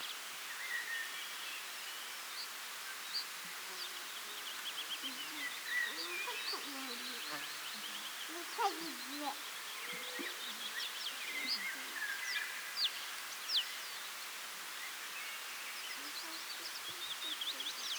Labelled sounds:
Common Reed Bunting (Emberiza schoeniclus)
- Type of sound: song